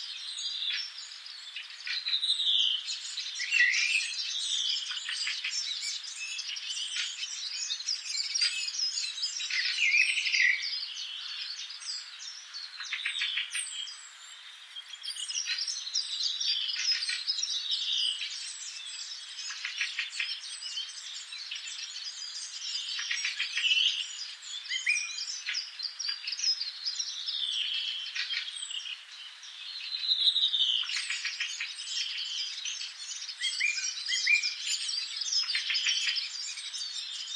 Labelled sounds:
Song Thrush (Turdus philomelos)
- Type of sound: song